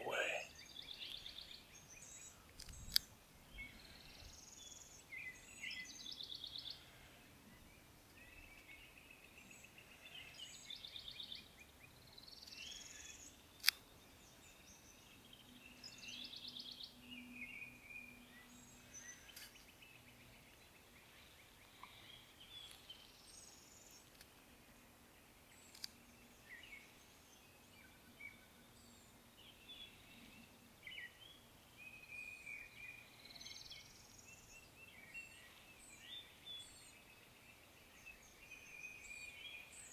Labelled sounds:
Blue-grey Gnatcatcher (Polioptila caerulea)
- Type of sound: call